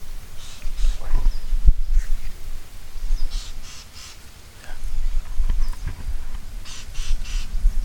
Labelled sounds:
Hooded Treepie (Crypsirina cucullata)
- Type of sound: call
- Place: Sagaing Region, Myanmar
- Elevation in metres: 140
- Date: 2018-10-27 09:30